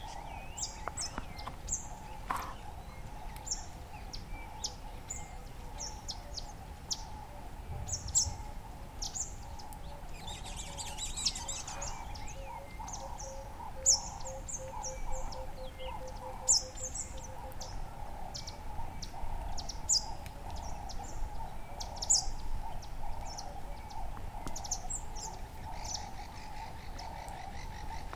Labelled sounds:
Amethyst Sunbird (Chalcomitra amethystina)
- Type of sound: call
- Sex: female, male
- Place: Manyoni, Singida, Tanzania
- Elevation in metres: 1400
- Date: 2014-10-29 08:00
- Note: A group of at least a dozen birds. Recorded in a place where the vegetation was made of short green grass. They would gather in that peculiar place every morning. I suspect they came there to drink the dewdrops from the grass blades. Caution: some call may belong to Marico sunbird as the species was also seen at the same site and behaving just like the Amethyst sunbirds